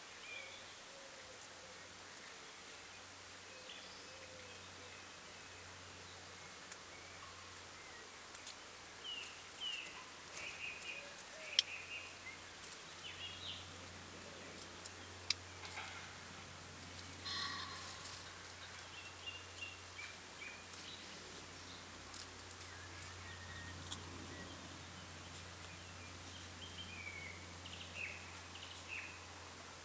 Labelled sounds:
Marsh Warbler (Acrocephalus palustris)